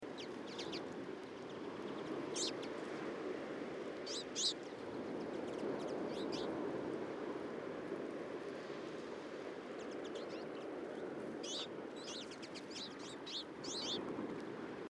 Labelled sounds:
Twite (Linaria flavirostris)
- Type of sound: call
- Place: Suffolk Coastal District (near Dunwich), Suffolk, England, United Kingdom
- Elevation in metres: 0
- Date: 2016-10-30 10:00